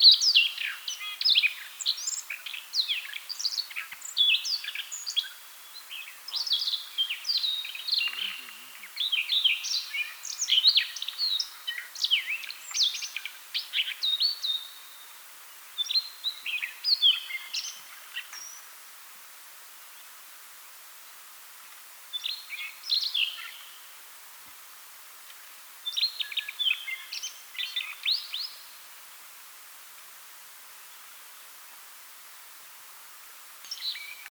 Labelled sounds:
Siberian Rubythroat (Calliope calliope)
- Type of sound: song